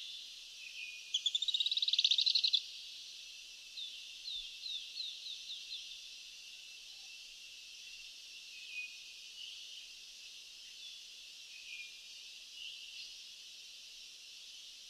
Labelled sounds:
Pale-tailed Canastero (Asthenes huancavelicae)
- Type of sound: song